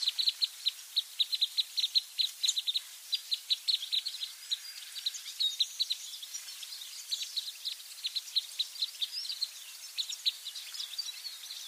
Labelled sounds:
Red Crossbill (Loxia curvirostra)